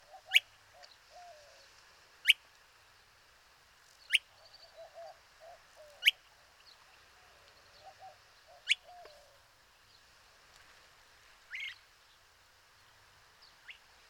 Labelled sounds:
Brown-crested Flycatcher (Myiarchus tyrannulus)
- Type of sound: call
- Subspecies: magister
- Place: Cerca de Maviri, Ahome, Sinaloa, Mexico
- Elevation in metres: 0
- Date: 2020-07-03 08:30